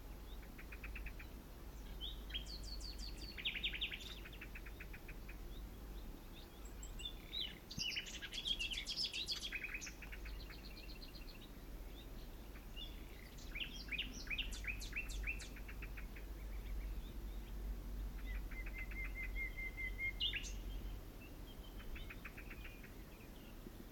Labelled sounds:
Common Nightingale (Luscinia megarhynchos)
- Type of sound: song